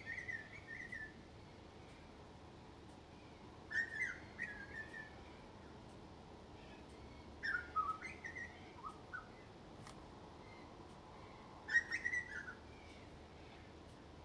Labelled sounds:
Grey Butcherbird (Cracticus torquatus)
- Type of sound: dawn song